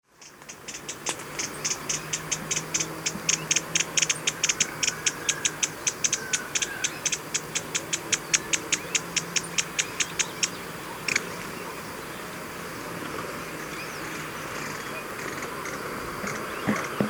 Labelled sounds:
Amazilia Hummingbird (Amazilis amazilia)
- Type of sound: call
- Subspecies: azuay
- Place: Azuay: upper Yunguilla Valley, Ecuador
- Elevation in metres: 1650
- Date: 2002-03-03 12:00